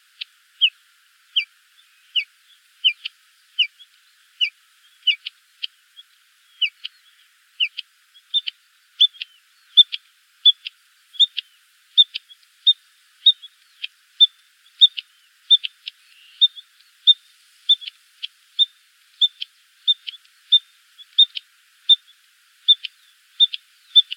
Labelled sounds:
Bluethroat (Luscinia svecica)
- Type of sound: alarm call